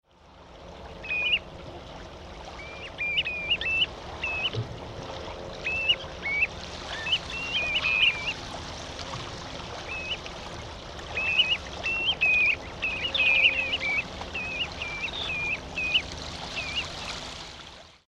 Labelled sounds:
Common Ringed Plover (Charadrius hiaticula)
- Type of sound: call
- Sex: female, male
- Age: adult, juvenile
- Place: Praia de Mañóns, Boiro, Galicia, Spain
- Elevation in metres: 0
- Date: 2022-12-06 10:30
- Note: A Ringed plover group foraging on the tidal flat